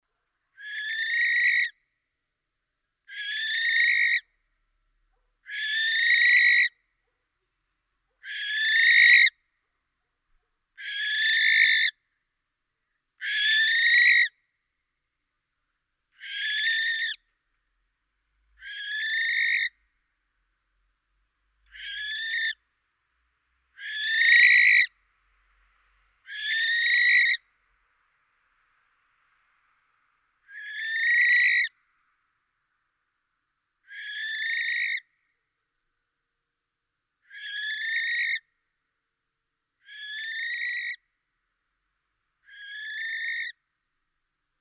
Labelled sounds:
Western Barn Owl (Tyto alba)
- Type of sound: flight call, song
- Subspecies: alba
- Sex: male
- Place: Powiat moniecki, podlaskie, Poland
- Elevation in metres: 170
- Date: 2017-05-17 21:20
- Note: Voice was recorded because kindness of Michał Polakowski